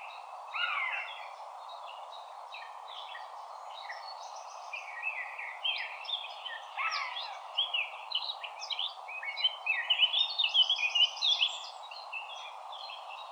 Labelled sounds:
Eurasian Blackcap (Sylvia atricapilla)
- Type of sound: song